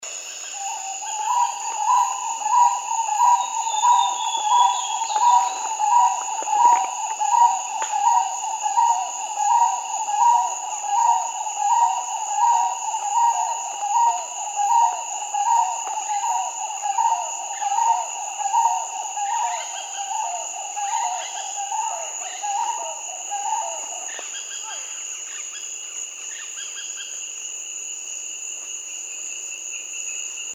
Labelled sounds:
Marbled Wood Quail (Odontophorus gujanensis)
- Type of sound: duet, song
- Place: Suriname Brownsberg, Suriname
- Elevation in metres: 460
- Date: 2011-03-16 15:50